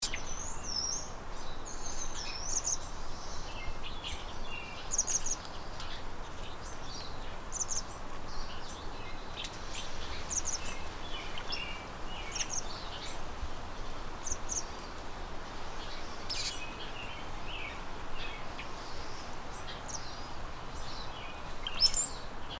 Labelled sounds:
Brown-headed Cowbird (Molothrus ater)